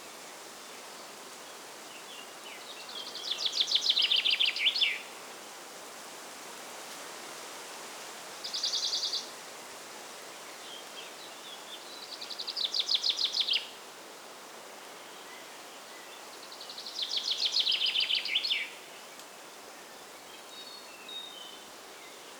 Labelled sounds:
Common Chaffinch (Fringilla coelebs)
- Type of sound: song